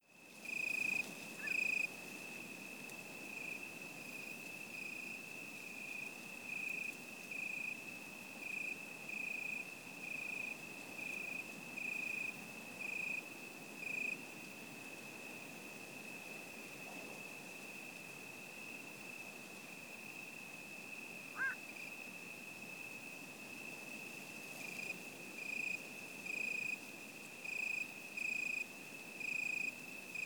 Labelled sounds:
Black-crowned Night Heron (Nycticorax nycticorax)
- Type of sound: flight call
- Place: Felluns, Pyrénées-Orientales, Occitanie, France
- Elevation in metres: 500
- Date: 2019-08-22 04:00